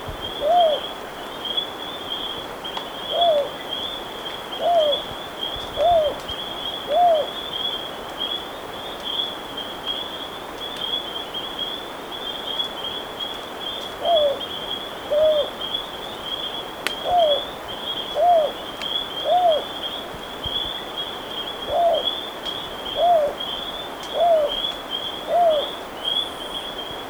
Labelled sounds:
Rufous-banded Owl (Strix albitarsis)
- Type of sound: call